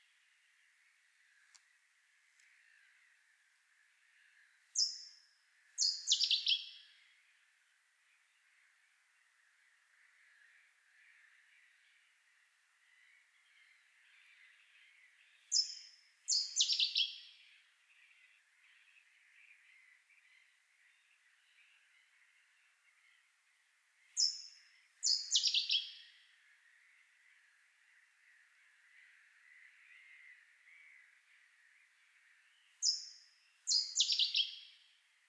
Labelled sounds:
Cetti's Warbler (Cettia cetti)
- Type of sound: Night song